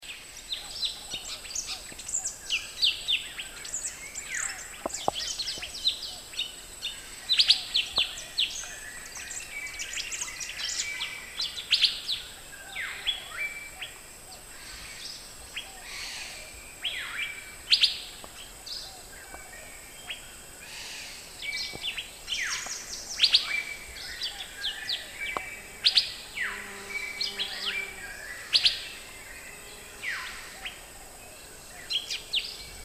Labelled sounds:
Golden-fronted Leafbird (Chloropsis aurifrons)
- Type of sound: song
- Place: Sangkrous Preychheu Community Forest (2), Cambodia
- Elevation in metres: 60
- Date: 2010-11-20 08:20
- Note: not actually seen singing - but a male in the vicinity of the recording